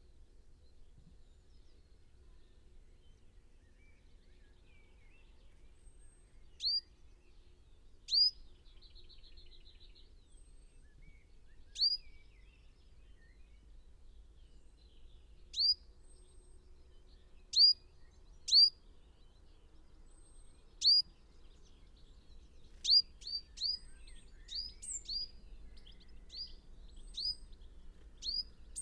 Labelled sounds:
Coal Tit (Periparus ater)
- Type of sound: call